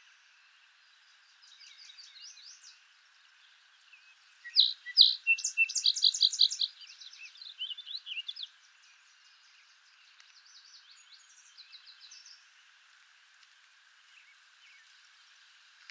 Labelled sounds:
Song Sparrow (Melospiza melodia)
- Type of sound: song